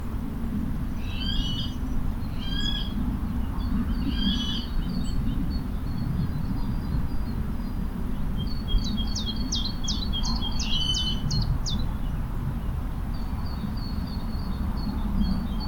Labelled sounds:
Water Rail (Rallus aquaticus)
- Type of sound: call
- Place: Riserva naturale provinciale Inghiaie, Provincia autonoma di Trento, Trentino-Alto Adige, Italy
- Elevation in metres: 440
- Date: 2023-04-16 10:30